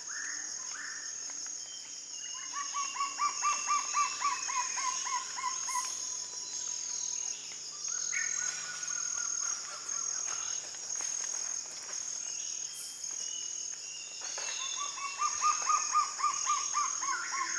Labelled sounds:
Diard's Trogon (Harpactes diardii)
- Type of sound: song